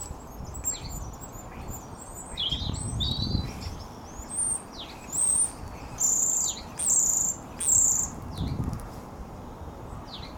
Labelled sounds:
Common Starling (Sturnus vulgaris)
- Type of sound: song
- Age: adult
- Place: Dublin, Dun Laoghaire-Rathdown, County Dublin, Ireland
- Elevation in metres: 70
- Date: 2024-02-01 13:00
- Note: Bird singing in neighbouring garden, possible other species in background include Eurasian Blue Tit, House Sparrow, European Robin